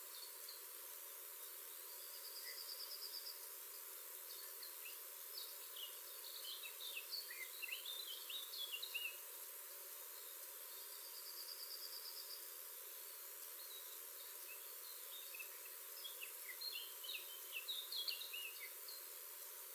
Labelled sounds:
Eurasian Blackcap (Sylvia atricapilla)
- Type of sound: song